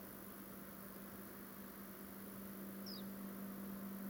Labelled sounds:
Ortolan Bunting (Emberiza hortulana)
- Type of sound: nocturnal flight call
- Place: Saint-Junien, Haute-Vienne, Nouvelle-Aquitaine, France
- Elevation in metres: 220
- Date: 2021-08-31 05:38